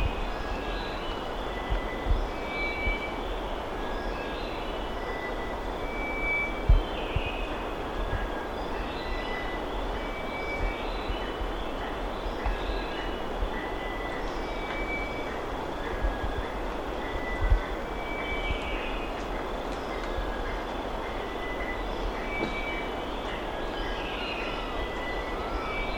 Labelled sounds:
Chestnut-breasted Wren (Cyphorhinus thoracicus)
- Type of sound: song